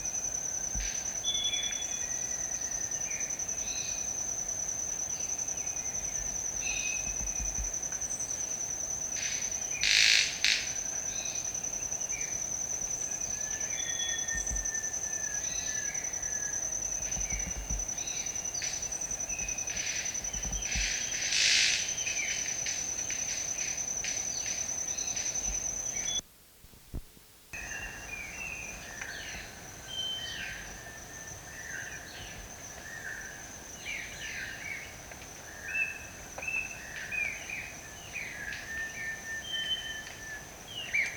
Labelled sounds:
Golden-collared Manakin (Manacus vitellinus)
- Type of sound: song